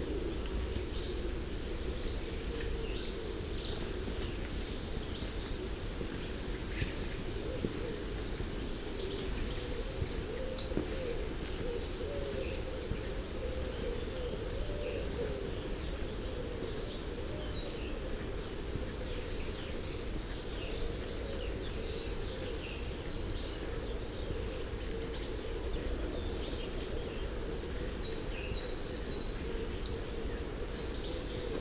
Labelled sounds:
Spotted Flycatcher (Muscicapa striata)
- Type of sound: begging call